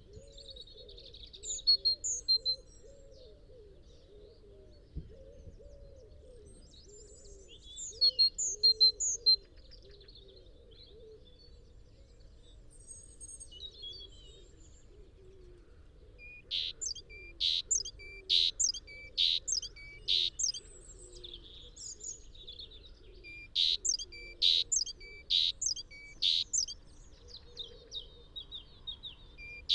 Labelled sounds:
Great Tit (Parus major)